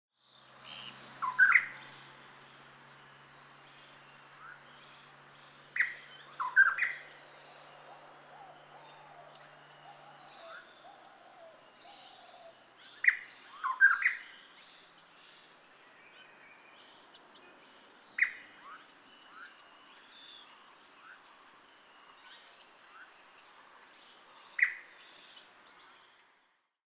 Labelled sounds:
Rusty-cheeked Scimitar Babbler (Erythrogenys erythrogenys)